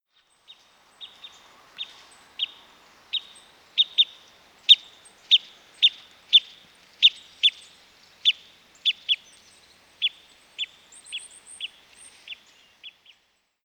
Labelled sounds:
Parrot Crossbill (Loxia pytyopsittacus)
- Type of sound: flight call
- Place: Finnbo, Falun Municipality, Dalarnas län, Sweden
- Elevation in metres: 200
- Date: 2020-01-05 10:30